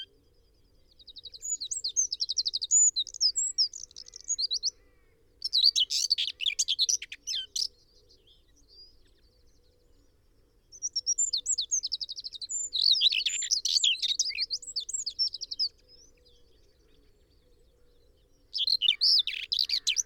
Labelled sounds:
Common Whitethroat (Curruca communis)
- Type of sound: song